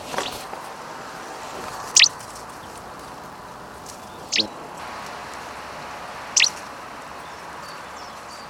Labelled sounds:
Cetti's Warbler (Cettia cetti)
- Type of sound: aberrant, call
- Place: Genêts, Manche, Normandie, France
- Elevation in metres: 10
- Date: 2022-04-19 17:30